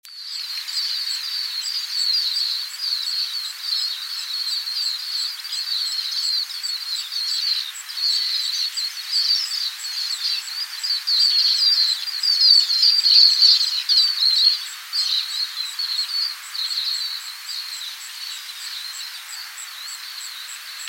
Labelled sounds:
Western Sandpiper (Calidris mauri)
- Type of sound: call
- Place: Smith Bybee Wetlands, North Portland, Multnomah County, Oregon, United States
- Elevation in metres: 0
- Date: 2019-08-22 14:29